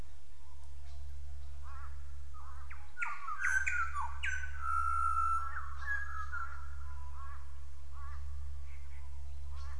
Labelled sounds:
Pied Butcherbird (Cracticus nigrogularis)
- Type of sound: song
- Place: K11, Kakadu, West Arnhem Shire, Northern Territory, Australia
- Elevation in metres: 40
- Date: 2018-05-03 06:50